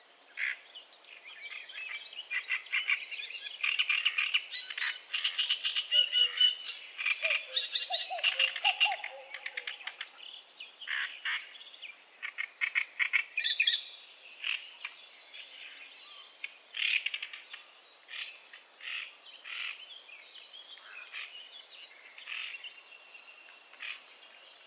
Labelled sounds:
Great Reed Warbler (Acrocephalus arundinaceus)
- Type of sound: conflict, song
- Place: Noteć Forest, Greater Poland Voivodeship, Poland
- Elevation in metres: 70
- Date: 2022-06-09 07:40
- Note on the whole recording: small lake in the pine forest, 2 males singing & conflict